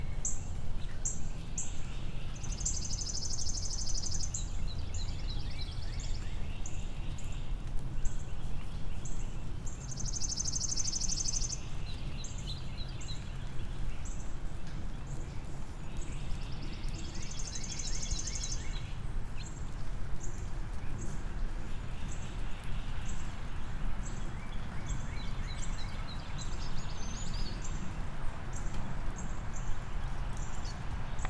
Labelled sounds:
Chipping Sparrow (Spizella passerina)
- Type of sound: song
- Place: 9 (near Shreveport), Caddo Parish, Louisiana, United States
- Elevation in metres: 60
- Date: 2015-04-06 07:55
- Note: Song from a different bird/ location nearby moments after xc253974